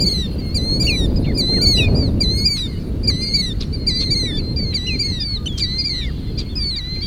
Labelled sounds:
Killdeer (Charadrius vociferus)
- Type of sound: call
- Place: Pettijean Road, Jefferson Davis Parish, Louisiana, United States
- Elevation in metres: 0
- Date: 2016-05-14 17:00